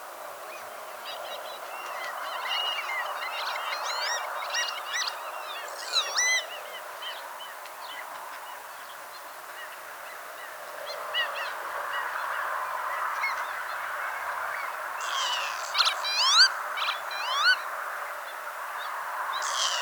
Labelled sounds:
Northern Lapwing (Vanellus vanellus)